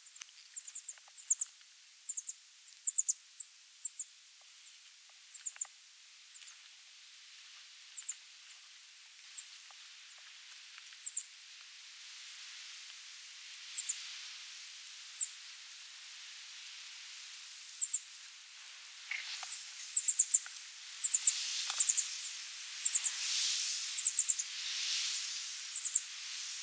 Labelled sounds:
Rock Bunting (Emberiza cia)